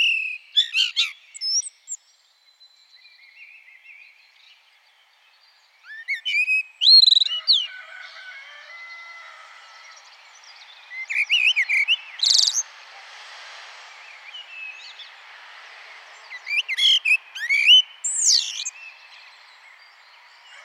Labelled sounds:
Common Blackbird (Turdus merula)
- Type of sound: song